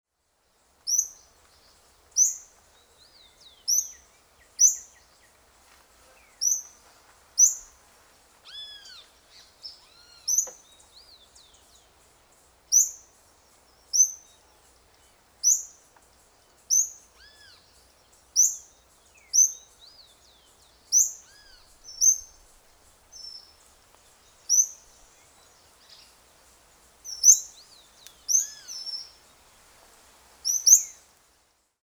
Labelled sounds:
Yellow-olive Flatbill (Tolmomyias sulphurescens)
- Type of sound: canto
- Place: Mata de Cipó de Boa Nova, Brazil
- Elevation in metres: 830
- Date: 2020-01-24 11:30